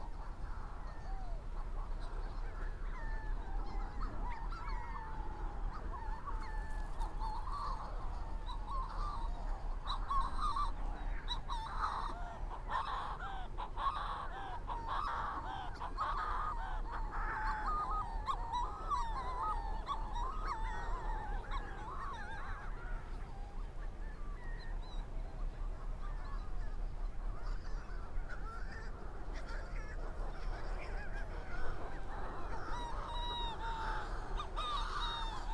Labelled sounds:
Manx Shearwater (Puffinus puffinus)
- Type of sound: call